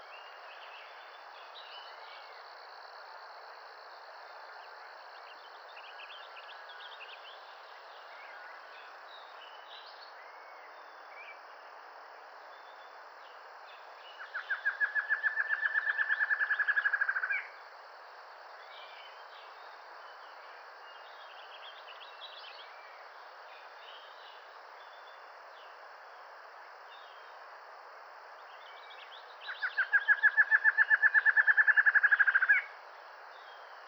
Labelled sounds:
Barred Antshrike (Thamnophilus doliatus)
- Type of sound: song